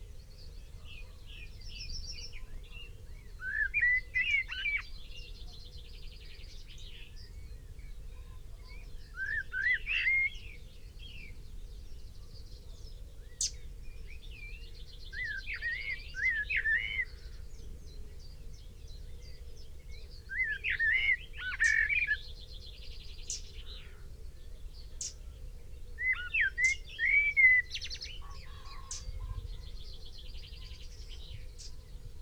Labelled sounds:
Common Blackbird (Turdus merula)
- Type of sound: song